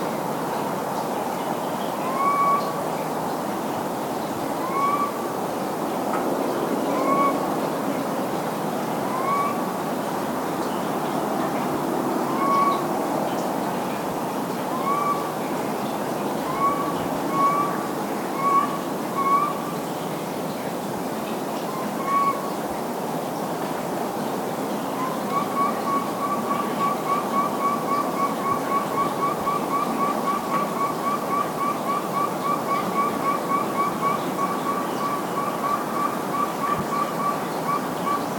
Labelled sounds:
Northern Saw-whet Owl (Aegolius acadicus)